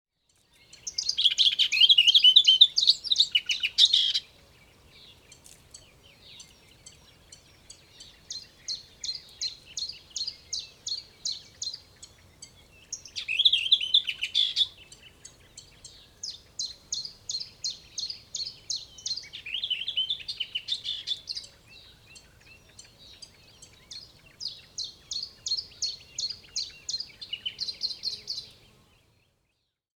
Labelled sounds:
Hume's Whitethroat (Curruca althaea)
- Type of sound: song
- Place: Darkesh, Maneh Va Samalqan, North Khorasan Province, Iran
- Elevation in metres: 1400
- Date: 2022-04-30 07:55